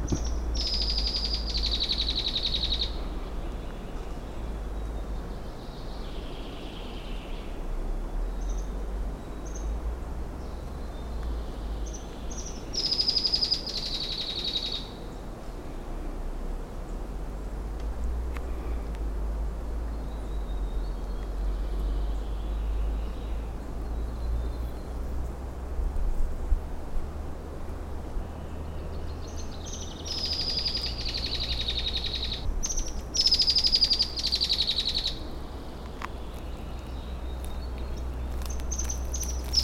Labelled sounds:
Yellowhead (Mohoua ochrocephala)
- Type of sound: song